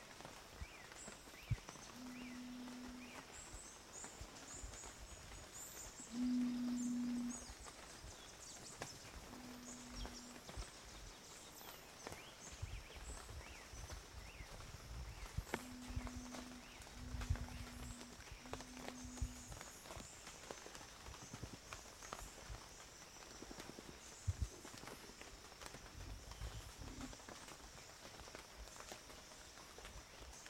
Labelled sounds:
Long-wattled Umbrellabird (Cephalopterus penduliger)
- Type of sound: call